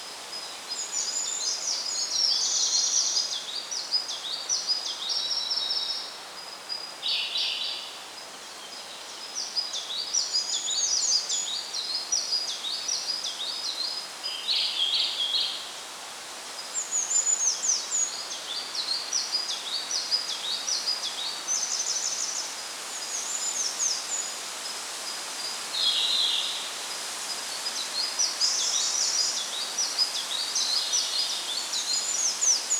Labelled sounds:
Common Chiffchaff (Phylloscopus collybita)
- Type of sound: song
- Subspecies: tristis
- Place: Slyudyansky District, Buryatia, Russian Federation
- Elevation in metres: 500
- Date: 2019-06-20 05:00